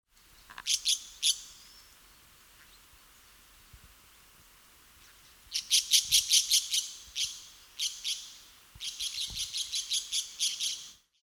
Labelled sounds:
Golden-winged Parakeet (Brotogeris chrysoptera)
- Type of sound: calls from perched birds
- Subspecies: chrysosema
- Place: Cristalino Jungle Lodge, MT, Brazil
- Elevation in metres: 300
- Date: 2008-07-22